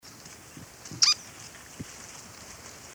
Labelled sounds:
Grey-and-white Tyrannulet (Pseudelaenia leucospodia)
- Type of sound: call
- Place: Guayas: 3 km E Punta Blanca, Ecuador
- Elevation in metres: 20
- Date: 1993-04-23 17:15